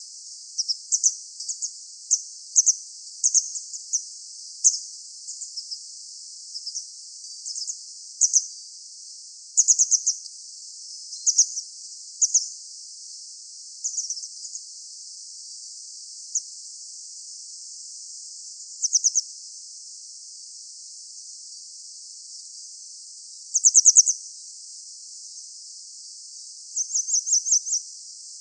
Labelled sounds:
Grey Wagtail (Motacilla cinerea)
- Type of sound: call, flight call
- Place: Pyrénées National Park (near Campan), Hautes-Pyrénées, Midi-Pyrénées, France
- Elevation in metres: 1100
- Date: 2014-07-06 10:30
- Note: A small group of birds